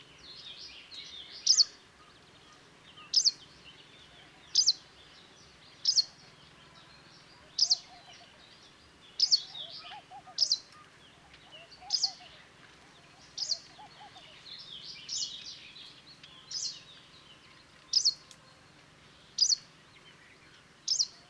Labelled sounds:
Greenish Warbler (Phylloscopus trochiloides)
- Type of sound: call